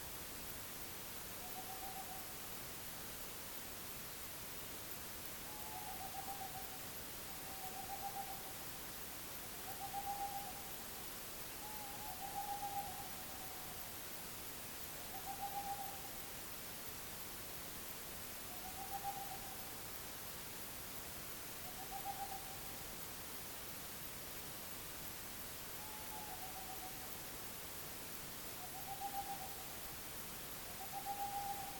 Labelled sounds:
Boreal Owl (Aegolius funereus)